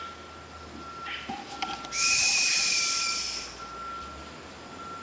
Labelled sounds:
White-throated Woodpecker (Piculus leucolaemus)
- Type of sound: call, song
- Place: Trilha Mata da Lagoa - Carajás, Parauapebas-PA, Pará, Brazil
- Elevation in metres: 700
- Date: 2023-09-07 13:35